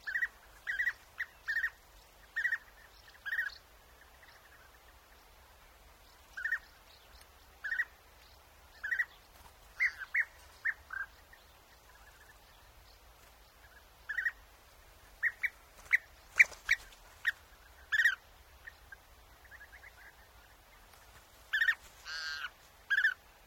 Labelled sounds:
European Bee-eater (Merops apiaster)